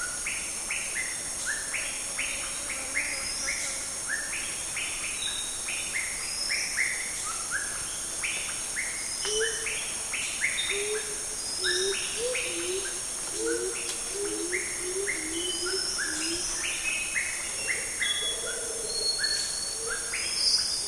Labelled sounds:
Black-faced Coucal (Centropus melanops)
- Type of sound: song